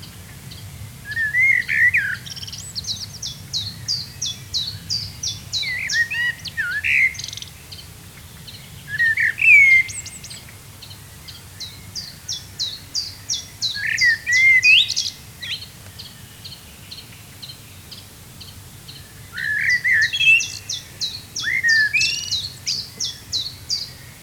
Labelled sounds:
Common Blackbird (Turdus merula)
- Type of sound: song